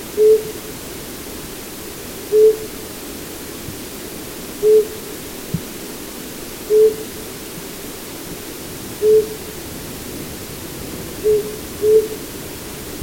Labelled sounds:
Flammulated Owl (Psiloscops flammeolus)
- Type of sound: call